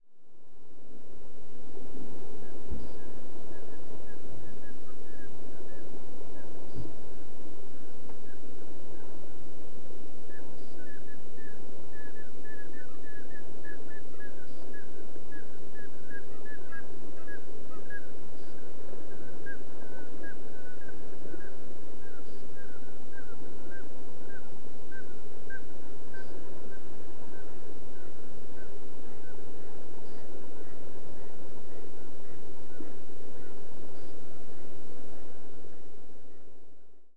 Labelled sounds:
Common Scoter (Melanitta nigra)
- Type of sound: nocturnal flight call
- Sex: female, male
- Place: Landsort, Nynäshamn Municipality, Stockholms län, Sweden
- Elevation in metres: 10
- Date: 2023-04-09 20:30
- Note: Nocturnally migrating flock